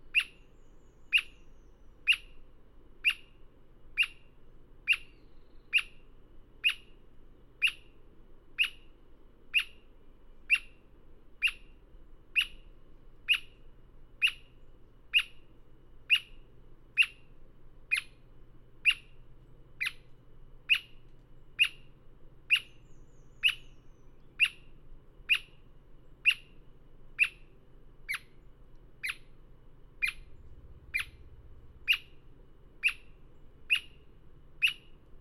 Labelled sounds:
Brasilia Tapaculo (Scytalopus novacapitalis)
- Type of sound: song